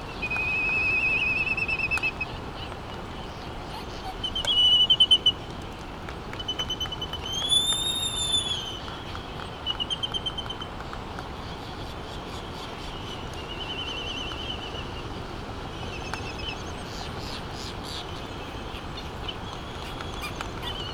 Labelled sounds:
Laysan Albatross (Phoebastria immutabilis)
- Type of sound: display